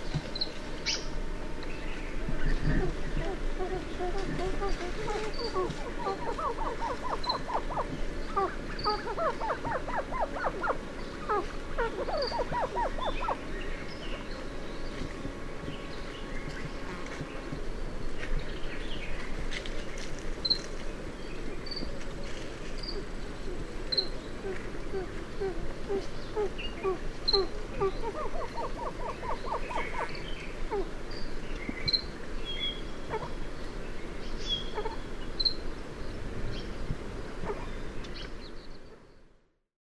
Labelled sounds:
Arabian Partridge (Alectoris melanocephala)
- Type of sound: call